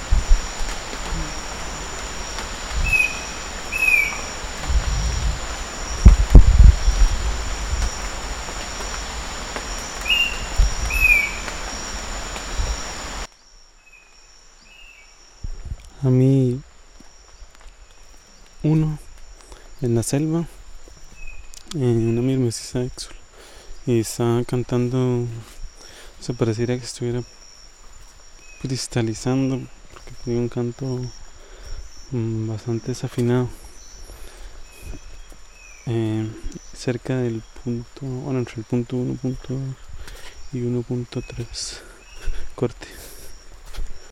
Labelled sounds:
Chestnut-backed Antbird (Poliocrania exsul)
- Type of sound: song